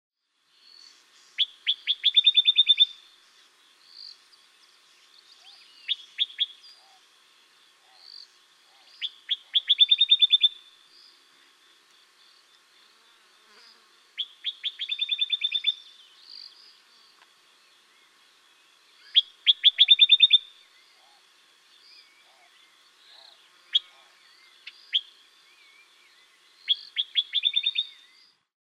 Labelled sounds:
African Yellow Warbler (Iduna natalensis)
- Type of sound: song
- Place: Area around Manyenjere forest, Nyika NP, Zambia
- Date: 2017-12-10 09:30